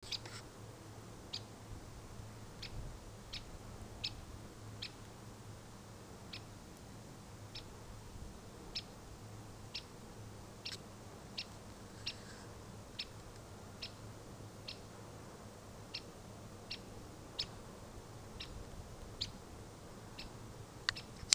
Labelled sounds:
Great Spotted Woodpecker (Dendrocopos major)
- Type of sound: call
- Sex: male
- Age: adult
- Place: Campo de Belchite (near Plenas), Zaragoza, Aragon, Spain
- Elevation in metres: 850
- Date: 2023-01-04 10:00